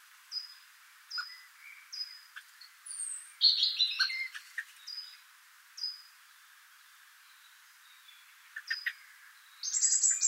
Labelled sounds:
European Robin (Erithacus rubecula)
- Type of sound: song